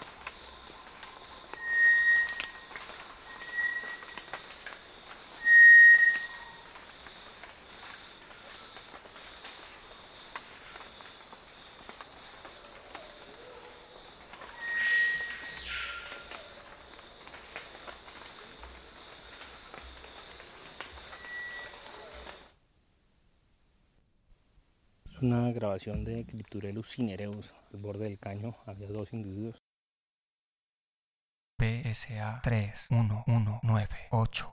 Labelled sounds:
Cinereous Tinamou (Crypturellus cinereus)
- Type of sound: song